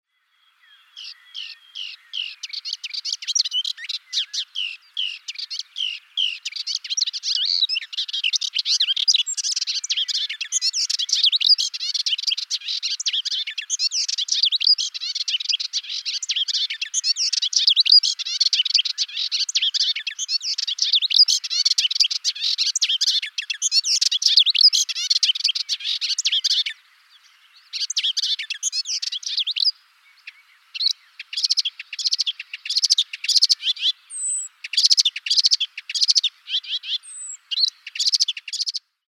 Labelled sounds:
Melodious Warbler (Hippolais polyglotta)
- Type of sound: song
- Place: Is-sur-Tille, Côte-d'Or, Burgandy, France
- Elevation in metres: 260
- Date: 2013-06-07 06:30